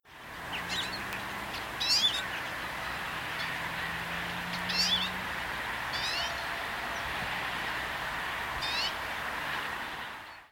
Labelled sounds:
Common Redpoll (Acanthis flammea)
- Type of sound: alarm call
- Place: Tychy, Tychy, śląskie, Poland
- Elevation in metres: 260
- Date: 2018-11-10 08:00
- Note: City park, ZOOM H1